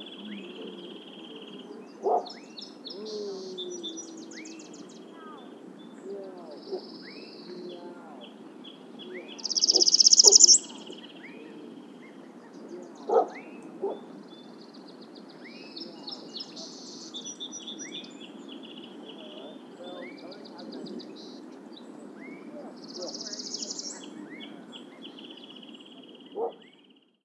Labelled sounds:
Northern Parula (Setophaga americana)
- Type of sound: song